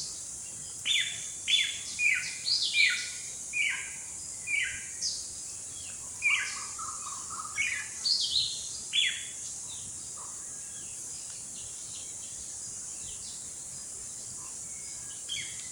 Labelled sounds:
Scarlet-rumped Cacique (Cacicus microrhynchus)
- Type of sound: song